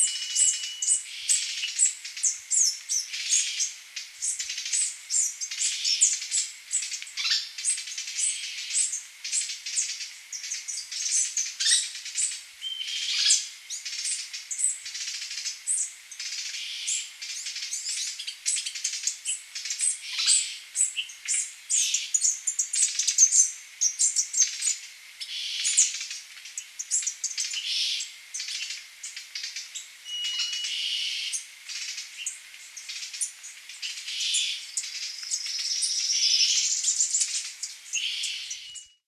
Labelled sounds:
Three-striped Warbler (Basileuterus tristriatus)